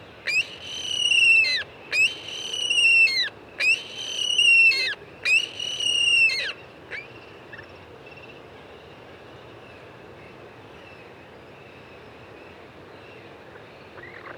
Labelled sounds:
Cassin's Auklet (Ptychoramphus aleuticus)
- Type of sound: song